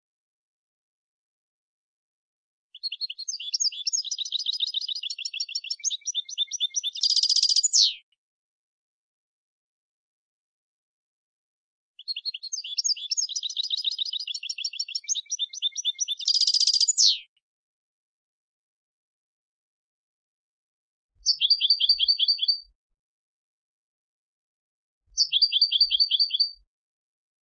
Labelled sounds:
European Goldfinch (Carduelis carduelis)
- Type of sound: song